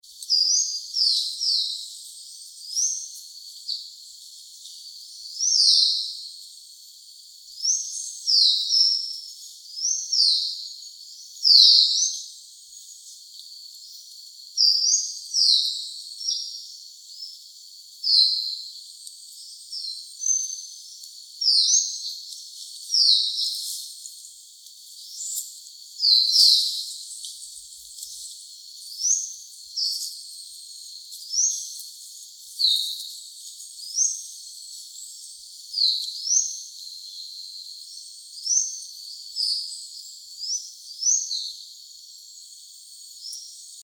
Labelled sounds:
Sulawesi Myna (Basilornis celebensis)
- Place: Tangkoko Nature Reserve, Sulawesi, Indonesia